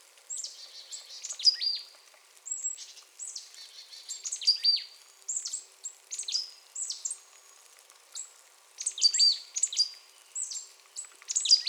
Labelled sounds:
Marsh Tit (Poecile palustris)